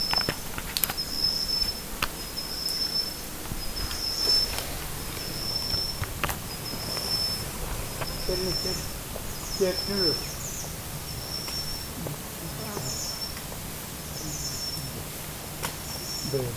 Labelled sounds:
Friendly Bush Warbler (Locustella accentor)
- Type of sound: masl approx song
- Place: Mt Kinabalu Trail to Laban Rata Sabah, Malaysia
- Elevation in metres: 2400
- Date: 2019-05-06 10:30